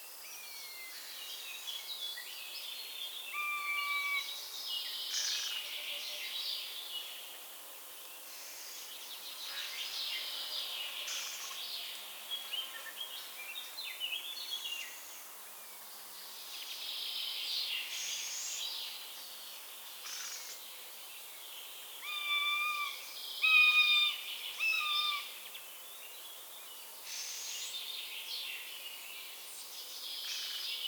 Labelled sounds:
Common Buzzard (Buteo buteo)